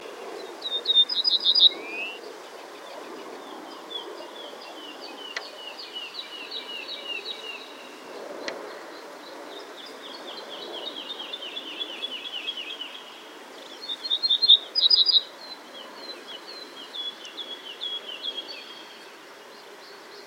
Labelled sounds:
Ortolan Bunting (Emberiza hortulana)
- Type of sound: song
- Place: Saint-Martin-de-Crau, Bouches-du-Rhône, Provence-Alpes-Côte d'Azur, France
- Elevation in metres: 190
- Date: 2010-05-10